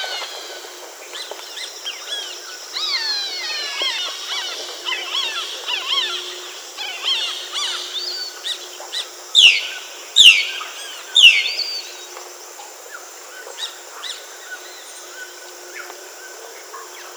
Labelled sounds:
Slender-billed Kite (Helicolestes hamatus)
- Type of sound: call